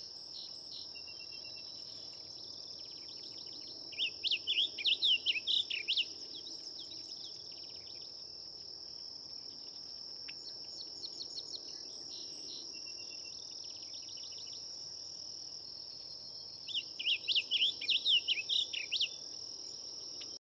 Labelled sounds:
Blue Grosbeak (Passerina caerulea)
- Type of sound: song